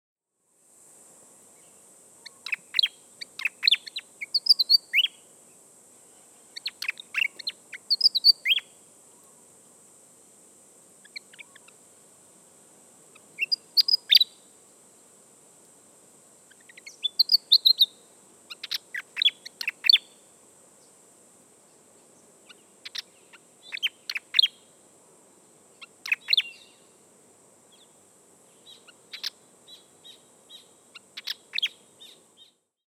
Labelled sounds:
Willie Wagtail (Rhipidura leucophrys)
- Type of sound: song
- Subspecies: picata
- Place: Bramston Beach, Cairns Regional, Queensland, Australia
- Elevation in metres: 0
- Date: 2020-01-20 09:00